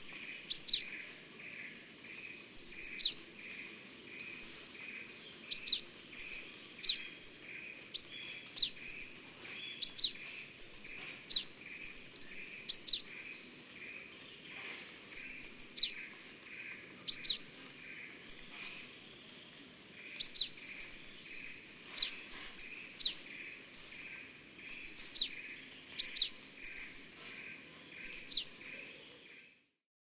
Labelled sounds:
Van Hasselt's Sunbird (Leptocoma brasiliana)
- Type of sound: song